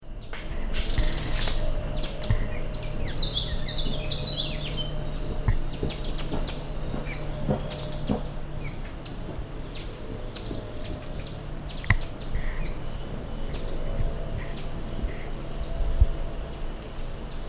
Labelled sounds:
Giant White-eye (Megazosterops palauensis)
- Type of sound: call
- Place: near Point Mgeremdiu, Rock Islands, Palau
- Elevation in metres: 110